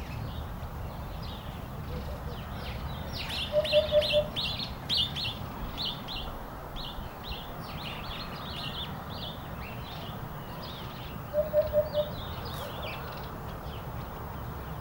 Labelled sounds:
African Hoopoe (Upupa africana)
- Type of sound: call